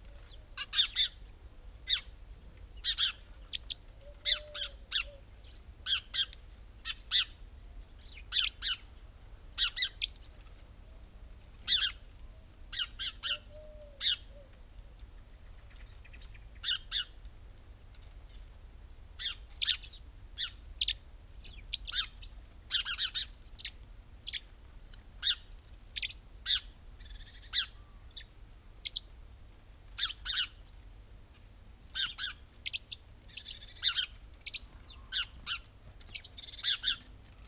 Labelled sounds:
House Sparrow (Passer domesticus)
- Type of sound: call